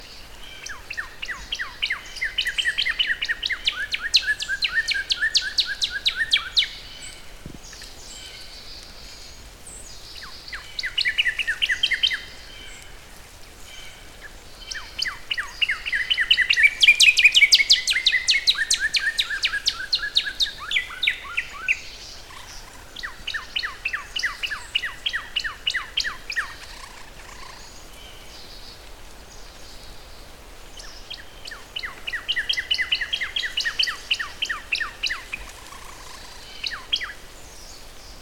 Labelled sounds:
Northern Cardinal (Cardinalis cardinalis)